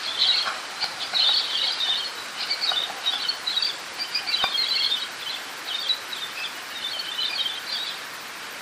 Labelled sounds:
Pileated Parrot (Pionopsitta pileata)
- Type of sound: flight call
- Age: adult
- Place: Estrada Ribeirão do Tigre, Rio dos Cedros, Santa Catarina, Brazil
- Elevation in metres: 650
- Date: 2022-05-14 7:35